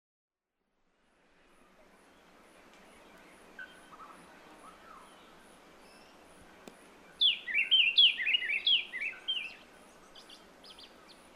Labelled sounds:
Diademed Tanager (Stephanophorus diadematus)
- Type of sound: song
- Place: Paraibuna, São Paulo, Brazil
- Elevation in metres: 1300
- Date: 2016-11-07 11:00